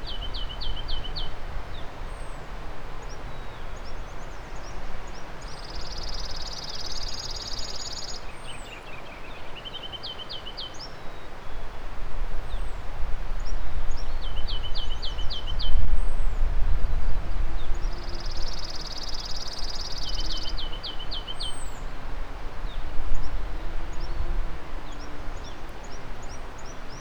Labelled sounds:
Chipping Sparrow (Spizella passerina)
- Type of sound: song